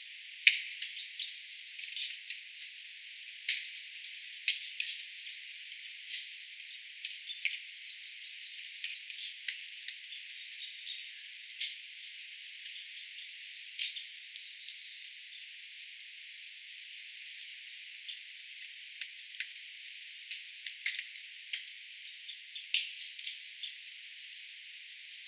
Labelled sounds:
Red Crossbill (Loxia curvirostra)
- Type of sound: song